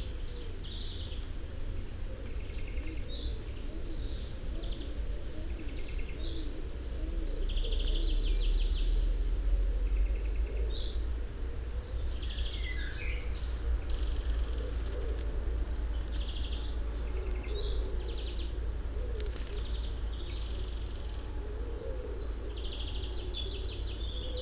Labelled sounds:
Spotted Flycatcher (Muscicapa striata)
- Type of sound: call